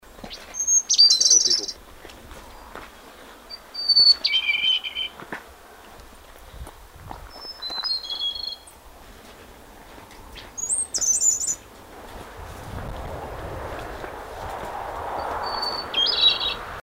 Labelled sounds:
Black-billed Nightingale-Thrush (Catharus gracilirostris)
- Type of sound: song
- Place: Cerro de la Muerte, Talamanca Range, Costa Rica
- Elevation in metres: 3200
- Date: 2014-01-19 09:00